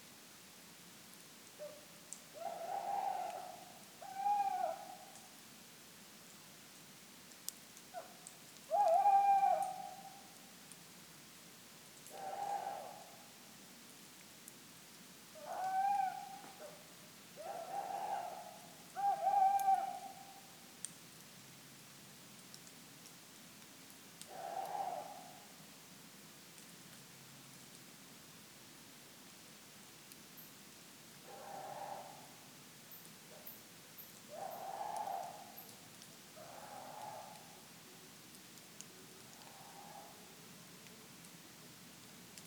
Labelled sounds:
Tawny Owl (Strix aluco)
- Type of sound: song